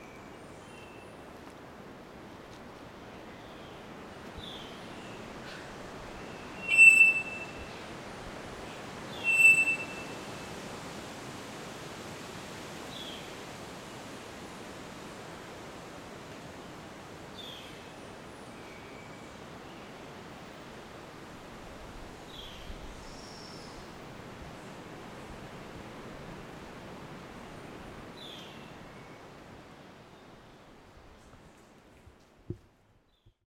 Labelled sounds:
Three-wattled Bellbird (Procnias tricarunculatus)
- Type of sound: song